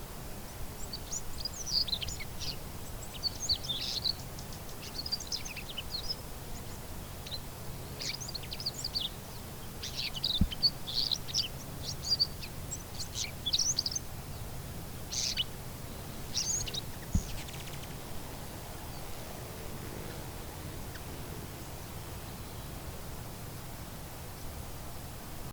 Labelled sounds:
Bewick's Wren (Thryomanes bewickii)
- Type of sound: song, subsong
- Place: Whitfield Wildlife Conservation Area, Valencia County, New Mexico, United States
- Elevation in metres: 1500
- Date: 2017-08-27 10:16
- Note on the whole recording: Previously a mystery recording. Saw a Bewick's wren pop up briefly from dense hedgerow, but the sounds are ones I identify more with House Wrens. Nathan Pipelow said young birds of the two species sound very similar but this one sounds a little more like Bewick's, which is also more common in the area. Habitat open weedy field with brushy hedgerows along the fence line. This bird was in brush about 4' high. recorded with iPhone and Sennheiser MKE 600 mic